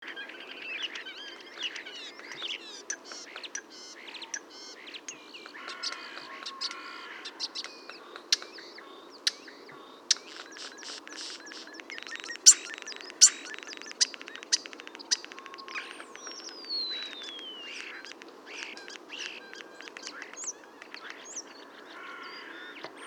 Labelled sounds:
Common Starling (Sturnus vulgaris)
- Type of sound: song
- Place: Paris, Paris, Île-de-France, France
- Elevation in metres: 50
- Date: 2010-02-15 11:00